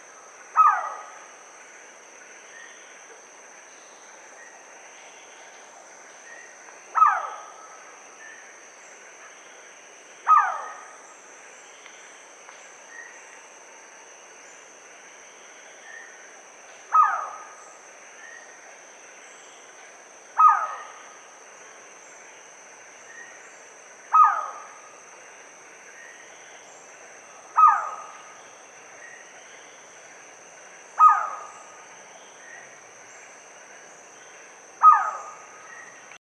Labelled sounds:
Malayan Banded Pitta (Hydrornis irena)
- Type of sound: call